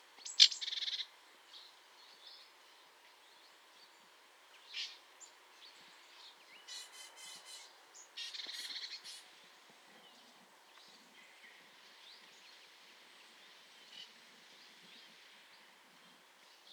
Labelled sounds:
Eurasian Reed Warbler (Acrocephalus scirpaceus)
- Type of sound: alarm call, call
- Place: Les Bréviaires, Yvelines, Île-de-France, France
- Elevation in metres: 170
- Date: 2019-08-03 06:30